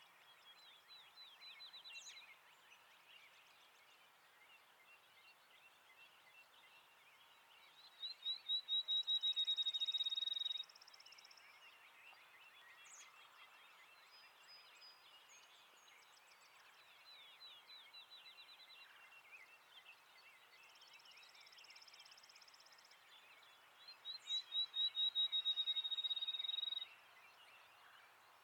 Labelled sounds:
Field Sparrow (Spizella pusilla)
- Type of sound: song